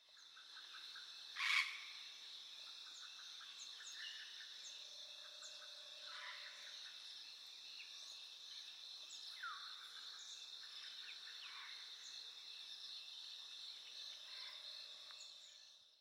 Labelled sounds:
Grey Parrot (Psittacus erithacus)
- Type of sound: flight call
- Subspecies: erithacus
- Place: Forêt d'Ebogo, Nyong-et-So, Cameroon
- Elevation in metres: 650
- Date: 2015-10-18 08:30